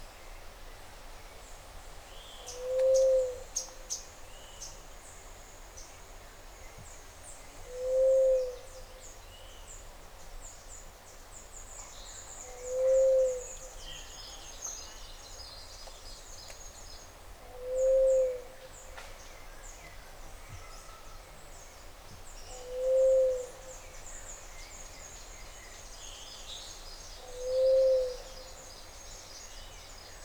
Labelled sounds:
Grey-fronted Dove (Leptotila rufaxilla)
- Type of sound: song